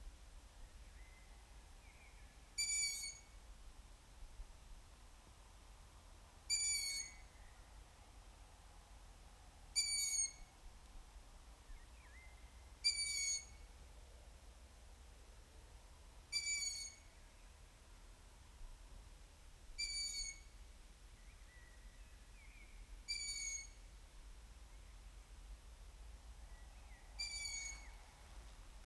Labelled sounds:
Long-eared Owl (Asio otus)
- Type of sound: begging call